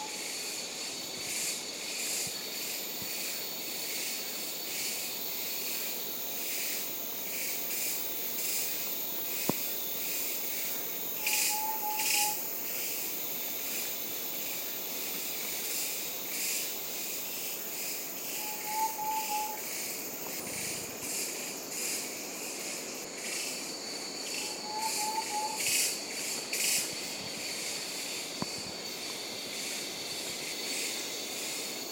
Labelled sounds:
Thrush-like Antpitta (Myrmothera campanisona)
- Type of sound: song